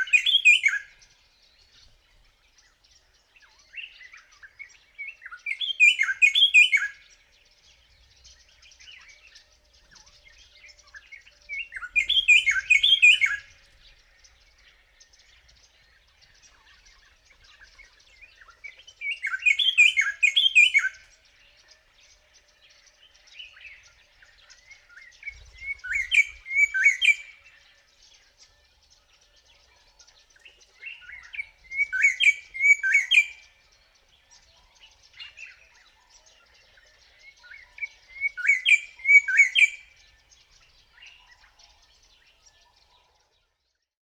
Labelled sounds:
White-browed Robin-Chat (Cossypha heuglini)
- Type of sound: song